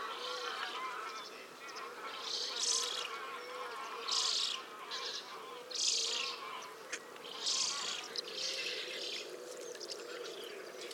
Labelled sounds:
Eurasian Spoonbill (Platalea leucorodia)
- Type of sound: call